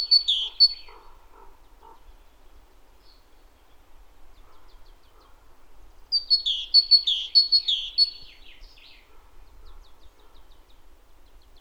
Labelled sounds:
Great Tit (Parus major)